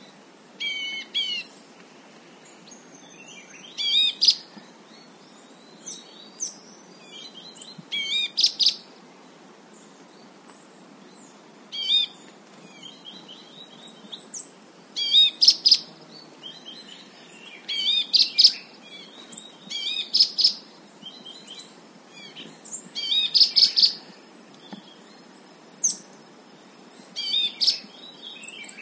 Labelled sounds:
Orange-bellied Euphonia (Euphonia xanthogaster)